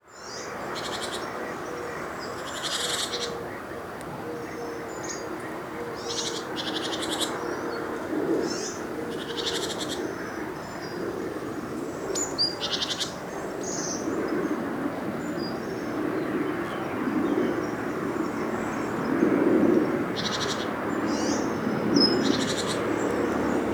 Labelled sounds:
Great Tit (Parus major)
- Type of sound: call
- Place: Ribeira da Assêca - Ponte São Domingos, Tavira, Faro, Portugal
- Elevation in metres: 10
- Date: 2022-07-14 07:31